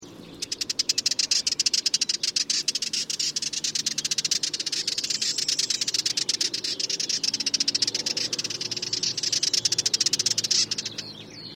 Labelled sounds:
Sardinian Warbler (Curruca melanocephala)
- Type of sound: call
- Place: Sant Pere Sallavinera, Anoia, Catalunya, Spain
- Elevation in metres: 700
- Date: 2022-05-28 10:00